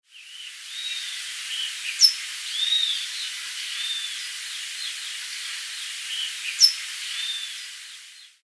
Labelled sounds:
Blue-tufted Starthroat (Heliomaster furcifer)
- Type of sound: call
- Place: Argentina La Cumbre, Cordoba, Argentina
- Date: 2007-10-02